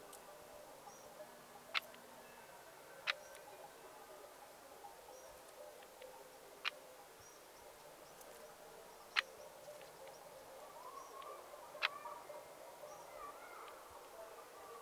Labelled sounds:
Bluethroat (Luscinia svecica)